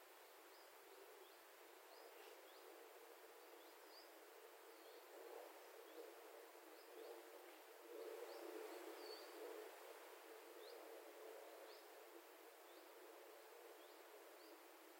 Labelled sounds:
Common Chiffchaff (Phylloscopus collybita)
- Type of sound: call